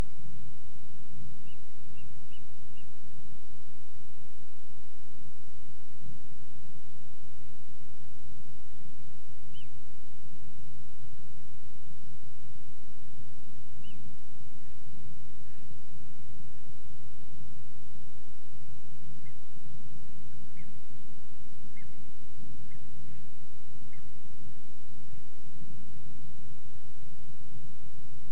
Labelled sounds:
Little Ringed Plover (Charadrius dubius)
- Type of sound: nocturnal flight call
- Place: Carne, Wexford, County Wexford, Ireland
- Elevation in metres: 0
- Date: 2022-07-26 05:00